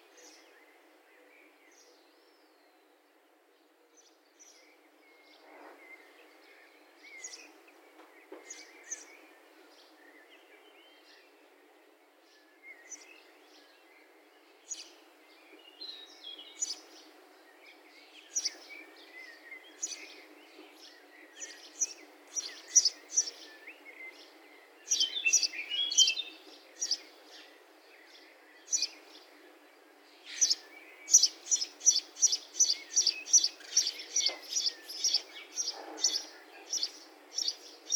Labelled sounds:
House Sparrow (Passer domesticus)